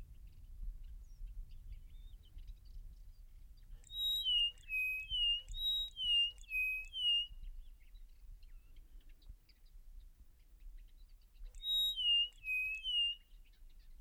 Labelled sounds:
Rosy-patched Bushshrike (Telophorus cruentus)